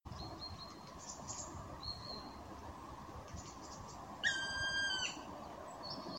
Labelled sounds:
Black Woodpecker (Dryocopus martius)
- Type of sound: call
- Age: adult
- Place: Osijek, Općina Osijek, Osječko-baranjska županija, Croatia
- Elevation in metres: 80
- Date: 2021-09-29 16:00